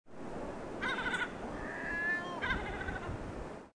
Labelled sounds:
Yellow-legged Gull (Larus michahellis)
- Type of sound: song
- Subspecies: atlantis
- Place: Montaña Clara, Lanzarote, Las Palmas, Canary Islands, Spain
- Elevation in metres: 200
- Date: 2020-02-04 05:00